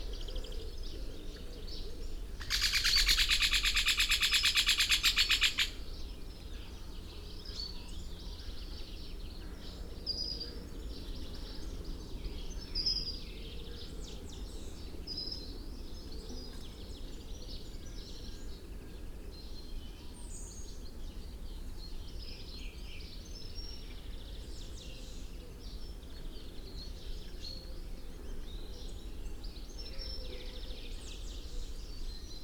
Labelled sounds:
Great Spotted Woodpecker (Dendrocopos major)
- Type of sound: call
- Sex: male
- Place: Ryedale District (near West Lutton), North Yorkshire, England, United Kingdom
- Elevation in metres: 100
- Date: 2012-03-30 06:52
- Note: Great spotted woodpecker soundscape ... not filtered ... parabolic ... calls in the first few seconds